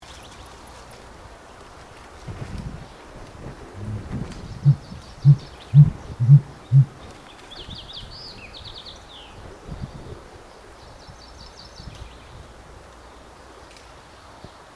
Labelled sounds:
Sooty Grouse (Dendragapus fuliginosus)
- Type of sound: song
- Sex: male
- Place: Mount Tallac Trail, El Dorado County, California, United States
- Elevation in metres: 2100
- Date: 2017-06-30 16:30
- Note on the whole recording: Listen with headphones to get full effect. About 10' away in a manzanita thicket. This recording is after it displayed for about 5 minutes to a nearby female with 4 chicks that I inadvertently flushed while trying to get closer to the male. Amplified and low pass filter with Audacity